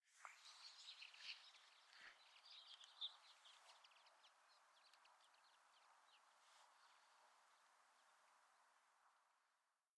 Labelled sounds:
Common Linnet (Linaria cannabina)
- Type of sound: flight call
- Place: Olten, Olten, Solothurn, Switzerland
- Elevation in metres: 440
- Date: 2014-12-23 10:39